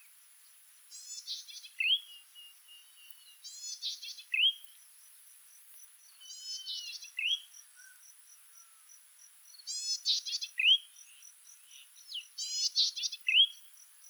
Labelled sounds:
Golden-headed Cisticola (Cisticola exilis)